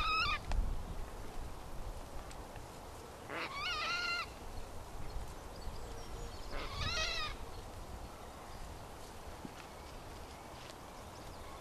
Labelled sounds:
Water Rail (Rallus aquaticus)
- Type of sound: call